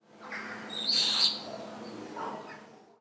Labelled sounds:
Pallid Swift (Apus pallidus)
- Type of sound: call
- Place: Cordes-sur-Ciel, Tarn, Occitanie, France
- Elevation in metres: 280
- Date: 2018-05-24 20:30